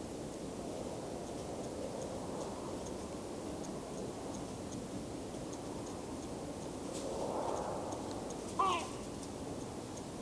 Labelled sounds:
Eurasian Bittern (Botaurus stellaris)
- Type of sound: nocturnal flight call